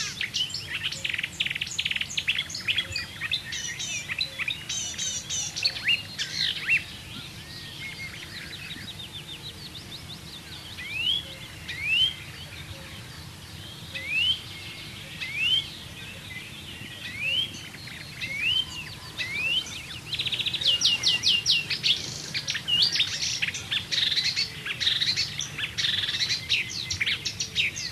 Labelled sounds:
Marsh Warbler (Acrocephalus palustris)
- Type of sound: song